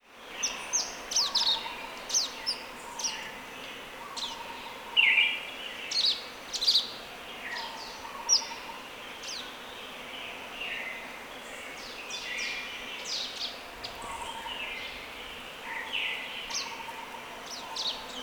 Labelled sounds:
Mauritius Grey White-eye (Zosterops mauritianus)
- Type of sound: call
- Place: Black River Gorges National Park, Rivière Noire District, Mauritius
- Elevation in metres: 100
- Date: 2017-10-02 08:20
- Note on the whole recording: Same birds as XC463039